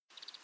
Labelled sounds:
Lapland Longspur (Calcarius lapponicus)
- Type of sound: call
- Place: Vicq-sur-Mer, Manche, Normandie, France
- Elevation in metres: 0
- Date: 2020-10-23 17:00